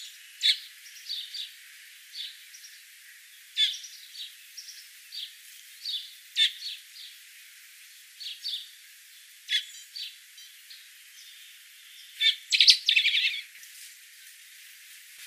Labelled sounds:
Common Blackbird (Turdus merula)
- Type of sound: begging call, call
- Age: juvenile
- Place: Mazères-Lezons, Pyrénées-Atlantiques, Aquitaine, France
- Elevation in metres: 190
- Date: 2013-07-06 20:30